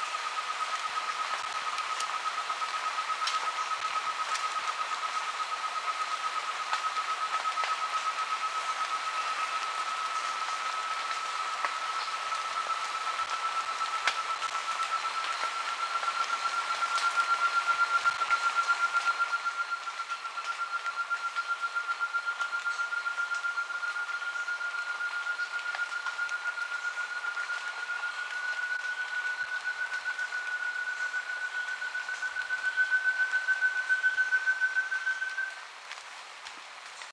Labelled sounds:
Barred Antthrush (Chamaeza mollissima)
- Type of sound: song